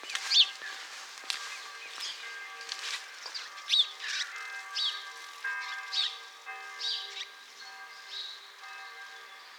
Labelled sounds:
House Sparrow (Passer domesticus)
- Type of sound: flight call
- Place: Herblay, Val-d'Oise, Île-de-France, France
- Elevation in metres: 20
- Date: 2020-01-05 08:30